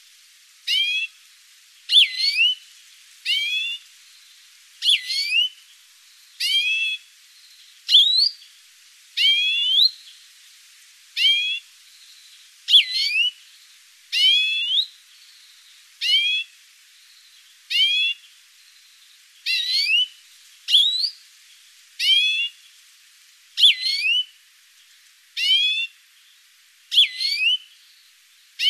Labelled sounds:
European Greenfinch (Chloris chloris)